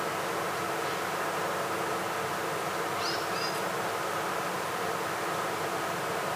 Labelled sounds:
Fieldfare (Turdus pilaris)
- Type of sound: nocturnal flight call, high-pitched call
- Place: Montpellier, Hérault, Occitanie, France
- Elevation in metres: 40
- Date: 2023-12-06 00:10